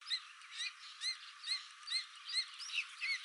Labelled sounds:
Indian Spotted Eagle (Clanga hastata)
- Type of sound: call
- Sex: male
- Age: adult
- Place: Belagavi, Karnataka, India
- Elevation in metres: 750
- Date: 2013-03-26 07:30